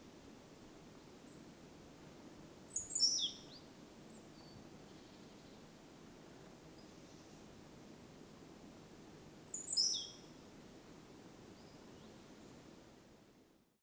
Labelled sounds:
Great Tit (Parus major)
- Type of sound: call